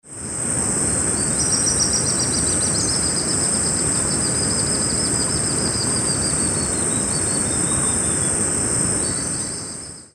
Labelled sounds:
Grey Elaenia (Myiopagis caniceps)
- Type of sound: call
- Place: Jujuy: PN Calilegua: Aguas Negras, Argentina
- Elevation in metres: 600
- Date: 2000-02-24 10:20
- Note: Not seen. Tape ref. A 246-266